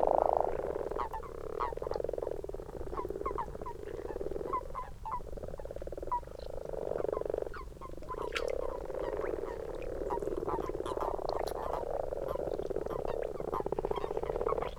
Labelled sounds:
Common Frog (Rana temporaria)
- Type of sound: advertisement call